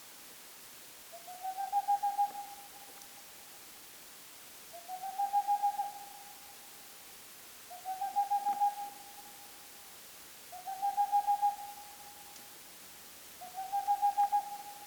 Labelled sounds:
Boreal Owl (Aegolius funereus)